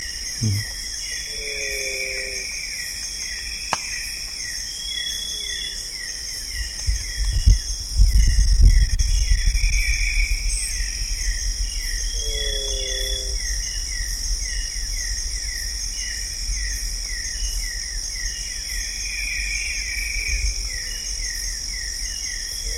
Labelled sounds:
Bonaparte's Nightjar (Caprimulgus concretus)
- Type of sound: song
- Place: Sumatra, Way Kambas, Indonesia
- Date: 2002-04-27
- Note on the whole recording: Previously published on AVoCet as AV4916. Certainty: 100%. ID determined by: seen. GPS: GeoHack